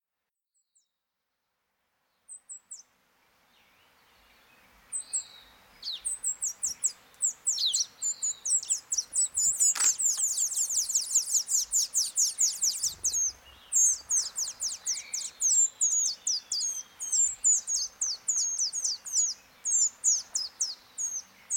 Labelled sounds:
Painted Whitestart (Myioborus pictus)
- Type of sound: begging call
- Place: South Fork of Cave Creek Canyon, Chiricahua Mountains, Cochise County, Arizona, United States
- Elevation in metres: 1600
- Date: 2017-05-11 10:00
- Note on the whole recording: This is a ground nesting species. Another birder discovered a parent feeding her young in an obscure crack between fallen leaves and detritus. I watched for several minutes, and was able to get a blurred shot of the parent leaving the nest, and then this recording. Interestingly, at this point in development at least, the nestlings begged regularly even when the parent (I saw only one feeding) was out foraging. One might suspect they were subject to predation